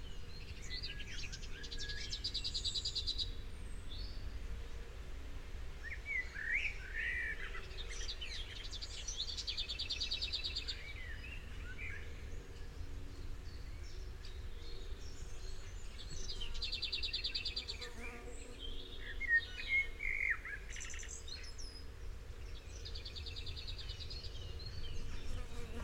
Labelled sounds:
Lesser Whitethroat (Curruca curruca)
- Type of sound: song